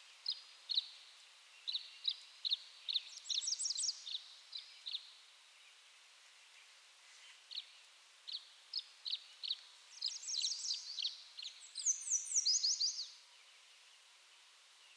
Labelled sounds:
Tree Swallow (Tachycineta bicolor)
- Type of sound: flight call